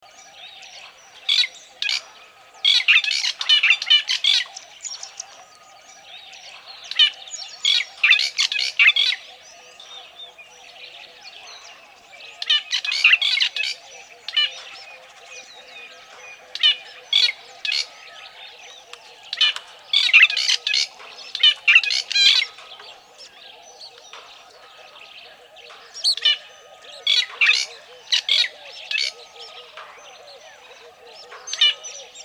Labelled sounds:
Glossy-backed Drongo (Dicrurus divaricatus)
- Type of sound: song
- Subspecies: divaricatus
- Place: Gambela, Dembidolo Road, Ethiopia
- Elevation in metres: 550
- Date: 2014-12-17 08:10
- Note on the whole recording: songs from one of a pair sitting mid-way up tall trees at the edge of disturbed dry forest and a recently cleared opening